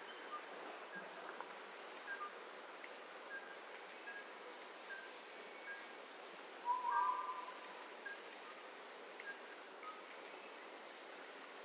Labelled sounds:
Western Oriole (Oriolus brachyrynchus)
- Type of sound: song